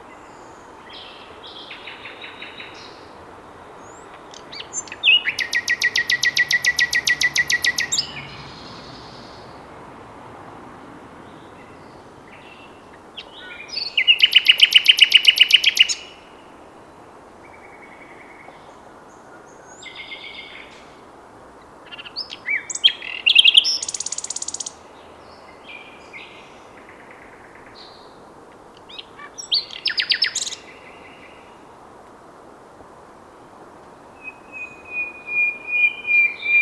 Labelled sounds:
Common Nightingale (Luscinia megarhynchos)
- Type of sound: song